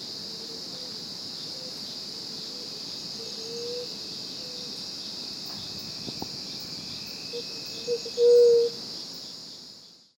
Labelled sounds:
White-tipped Dove (Leptotila verreauxi)
- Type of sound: song